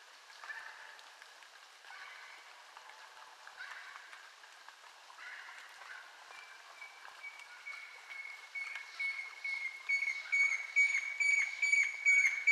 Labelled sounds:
Eared Quetzal (Euptilotis neoxenus)
- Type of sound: song